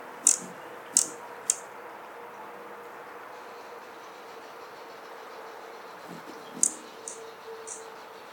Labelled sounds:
Buff-bellied Hummingbird (Amazilia yucatanensis)
- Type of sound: call
- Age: adult
- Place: Alamo, Hidalgo County, Texas, United States
- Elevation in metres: 30
- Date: 2019-11-01 17:00